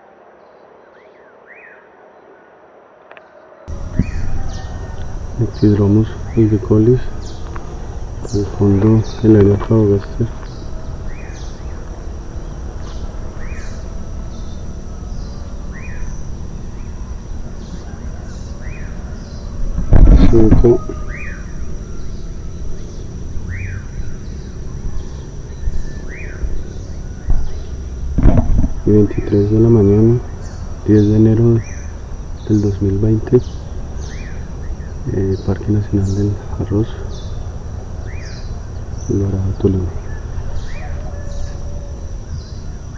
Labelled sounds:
Pauraque (Nyctidromus albicollis)
- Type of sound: song